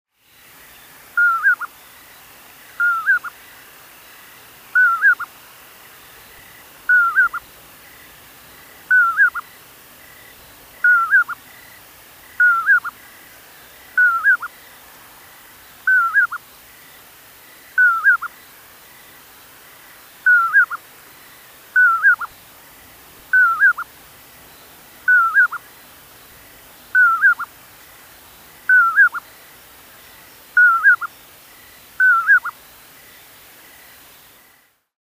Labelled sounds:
Common Poorwill (Phalaenoptilus nuttallii)
- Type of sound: song
- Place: Otay Lakes, San Diego Co., California, United States
- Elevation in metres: 140
- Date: 2020-07-13 20:37